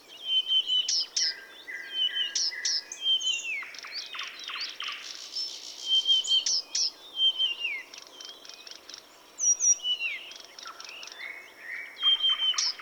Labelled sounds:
Blyth's Reed Warbler (Acrocephalus dumetorum)